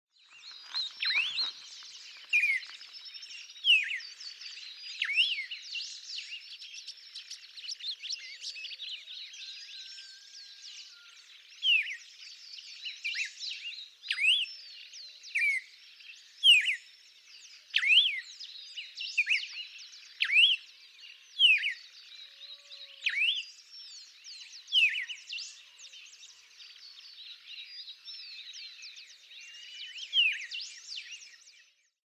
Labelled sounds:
Red-crested Cardinal (Paroaria coronata)
- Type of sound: song
- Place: North-east of La Para, Mar Chiquita, Córdoba, Argentina
- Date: 2013-10-29 06:00